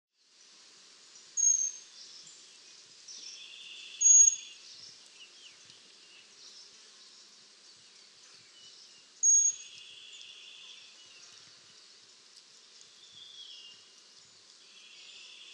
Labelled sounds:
Bar-tailed Treecreeper (Certhia himalayana)
- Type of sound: call
- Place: NW of Pangot, Uttarakhand, India
- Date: 2019-04-12 11:00